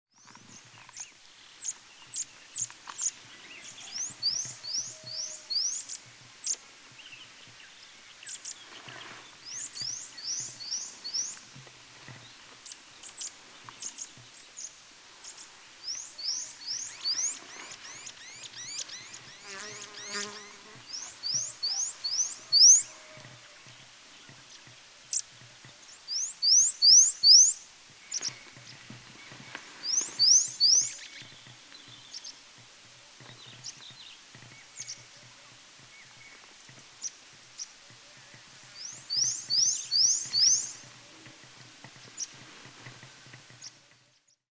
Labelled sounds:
Cape Penduline Tit (Anthoscopus minutus)
- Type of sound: call, song
- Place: Namibgrens guest farm, Namibia
- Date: 2016-11-06 7:00